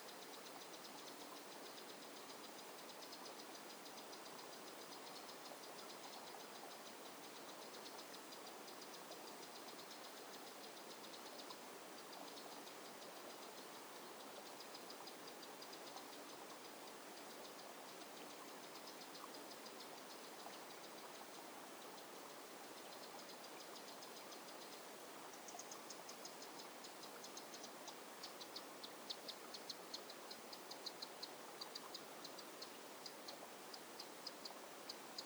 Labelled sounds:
Eurasian Wren (Troglodytes troglodytes)
- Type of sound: call